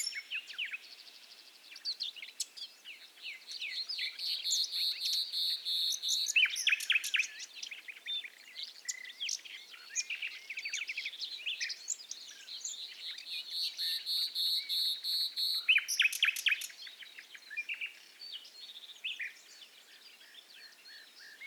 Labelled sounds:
Common Nightingale (Luscinia megarhynchos)
- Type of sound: song